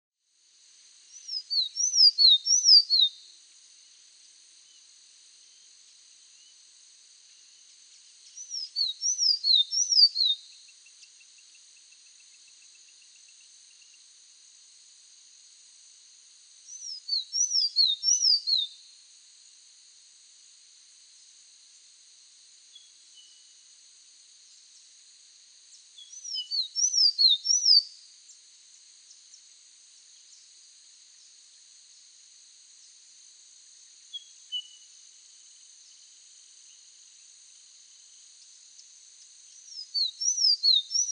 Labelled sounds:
Cabanis's Bunting (Emberiza cabanisi)
- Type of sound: song
- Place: Amani nature reserve, Tanga, Tanzania
- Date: 2019-11-05 10:30